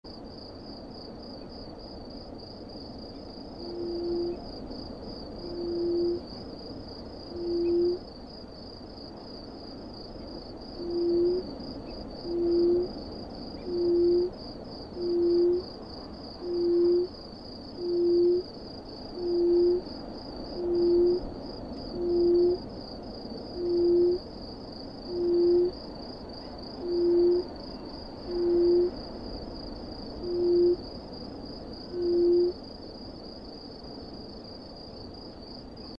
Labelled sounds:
Common Buttonquail (Turnix sylvaticus)
- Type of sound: song
- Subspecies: sylvaticus
- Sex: female
- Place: sidi moussa-oualidia, el jadida, marruecos, Morocco
- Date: 2017-06-23
- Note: Unas vocalizaciones algo atípicas de una hembra. Volví a repetir localidad en la parcela donde grabé el día 21 de junio pues se dio la peculiar circunstancia de que había dos hembras de torillo cantando a la vez pues sus territorios eran anexos. Coloqué dos grabadoras intentando que cada uno de los aparatos coincidieran cerca del cantadero de cada uno de los ejemplares. Por desgracia hay motores de gasolina cercanos que los lugareños utilizan para accionar bombas de agua con las que regar sus parcelas de cultivo, pero el audio tiene el suficiente interés ornitológico como para subirlo a la web aun con un fuerte filtraje el cual, por otra parte, no parece afectar al canto demasiado debido a su concreto rango de frecuencia sonora. El torillo andaluz tiene una interesante inversión en los papeles sexuales poco frecuente en las aves, ya que la hembra, que es más colorida y casi un tercio mayor que el macho, canta y defiende el territorio mientras que él es quien incuba y cuida de los polluelos